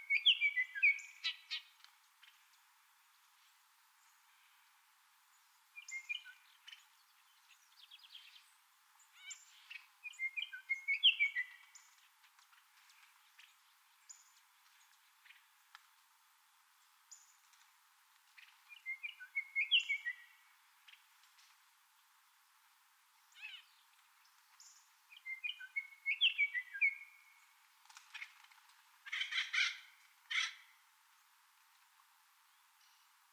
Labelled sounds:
Scott's Oriole (Icterus parisorum)